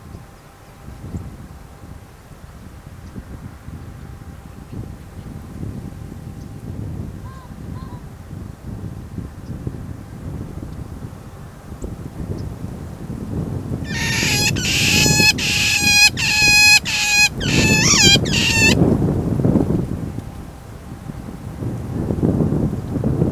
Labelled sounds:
Chinese Grey Shrike (Lanius sphenocercus)
- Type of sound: call